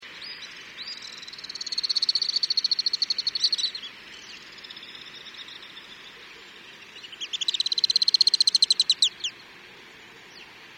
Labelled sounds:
Alpine Swift (Tachymarptis melba)
- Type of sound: flight call, song
- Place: Esparreguera, Catalonia, Spain
- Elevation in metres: 240
- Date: 2017-04-07 20:30